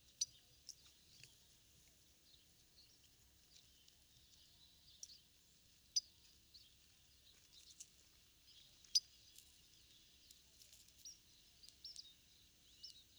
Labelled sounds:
Blue Grosbeak (Passerina caerulea)
- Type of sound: call